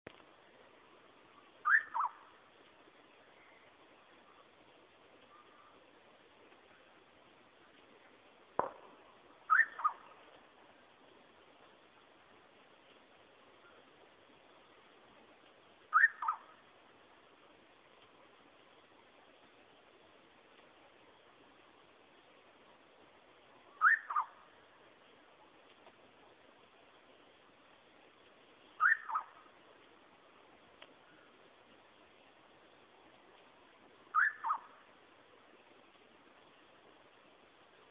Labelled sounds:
Rusty-cheeked Scimitar Babbler (Erythrogenys erythrogenys)
- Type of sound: call
- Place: Village Dhamas, Almora Range, Almora, Uttarakhand, India
- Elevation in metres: 1650
- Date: 2013-10-11 17:04